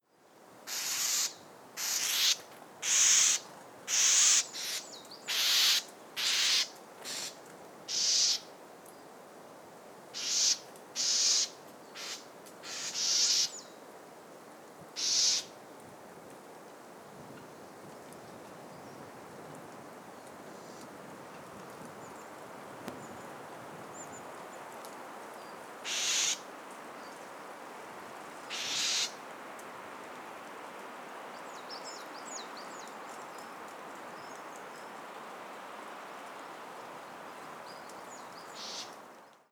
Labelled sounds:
Krüper's Nuthatch (Sitta krueperi)
- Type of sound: alarm call
- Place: Pozantı, Adana, Turkey
- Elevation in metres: 1700
- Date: 2020-12-17 12:00
- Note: Alarming at my microphone. High-pass filtered (500Hz, 6dB). d-100 + em172 stereo clippy